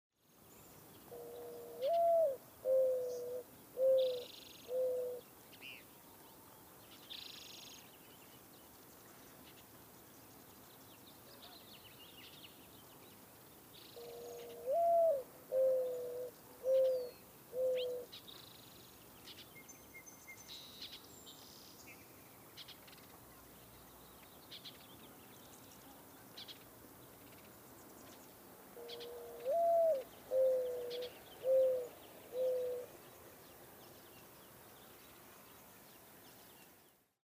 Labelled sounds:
Mourning Dove (Zenaida macroura)
- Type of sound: song
- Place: Otay Lakes, San Diego Co., California, United States
- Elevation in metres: 140
- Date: 2015-05-03 08:57